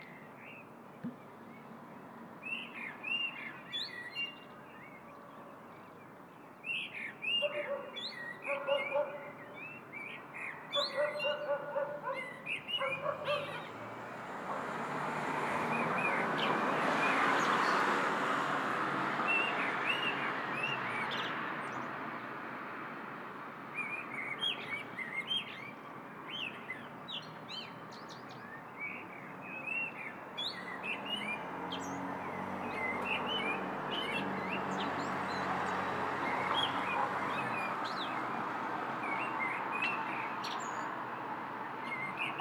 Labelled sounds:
Common Blackbird (Turdus merula)
- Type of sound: song